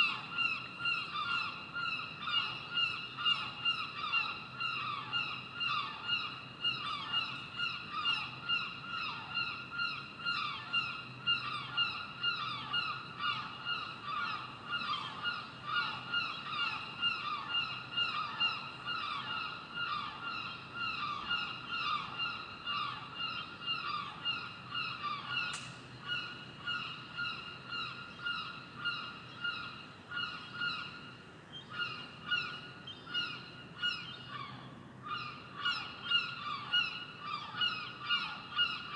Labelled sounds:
European Herring Gull (Larus argentatus)
- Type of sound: alarm call